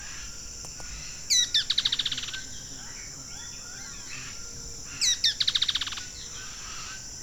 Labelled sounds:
Parker's Spinetail (Cranioleuca vulpecula)
- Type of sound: song
- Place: Isla Boca Orton, Pando/Beni, BO, Bolivia
- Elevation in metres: 150
- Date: 2005-11-13 07:45
- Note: Habitat: Tessaria. Weather: Slightly overcast dawn. Perch height: 10m. Distance to observer: 2m. Id-ed by: Voice+Sight. Sex of main vocalizer: ?. Number vocalizing: 1